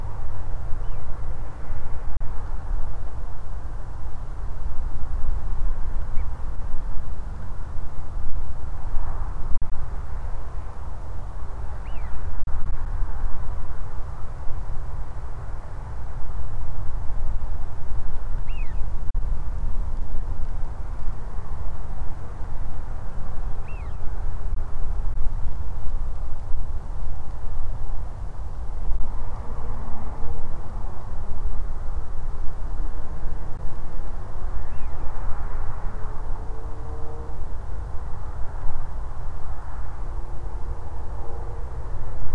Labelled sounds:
Eurasian Wigeon (Mareca penelope)
- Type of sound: nocturnal flight call
- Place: Arrondissement de la Rochelle (near Saint-Xandre), Charente-Maritime, Nouvelle-Aquitaine, France
- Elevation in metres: 10
- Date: 2023-02-24 23:30